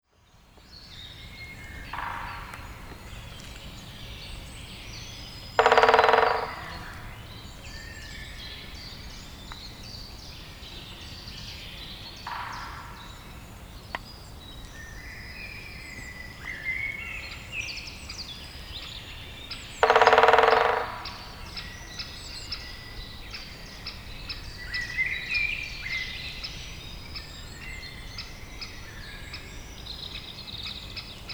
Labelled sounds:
Great Spotted Woodpecker (Dendrocopos major)
- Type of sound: call, drumming, flight call
- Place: Naturpark Stromberg-Heuchelberg, Baden-Württemberg, Germany
- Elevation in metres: 360
- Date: 2015-04-14